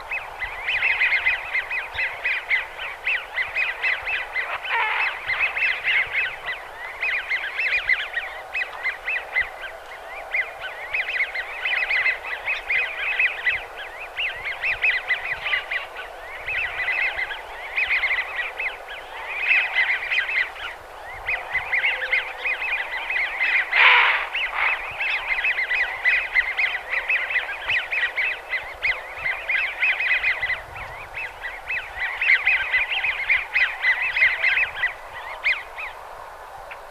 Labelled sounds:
American Wigeon (Mareca americana)
- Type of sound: call